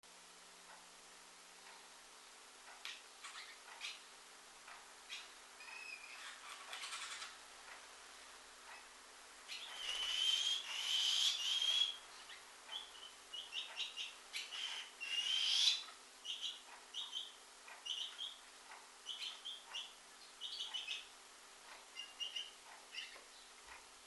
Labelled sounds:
Barn Swallow (Hirundo rustica)
- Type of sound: call, flight call, song
- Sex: female, male
- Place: chiclana, cádiz, andalucía, Spain
- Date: 2017-02-27